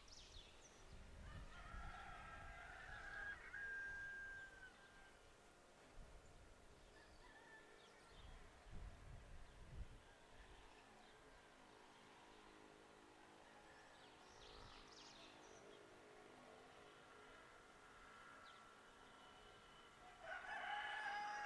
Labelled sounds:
House Bunting (Emberiza sahari)
- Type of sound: song